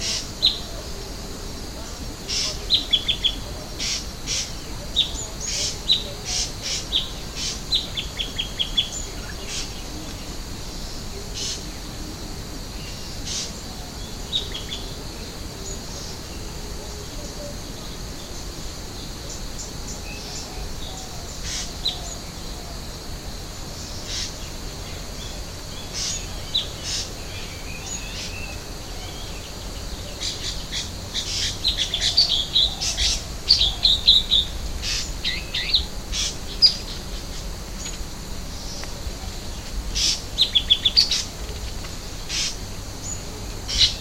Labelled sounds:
Golden-fronted Leafbird (Chloropsis aurifrons)
- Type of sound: aberrant, song
- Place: Bangabandhu Sheikh Mujib Safari Park, Chakaria Upazila (near Chabagan), Cox's Bazar District, Chittagong Division, Bangladesh
- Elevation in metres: 7
- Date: 2020-12-09 08:30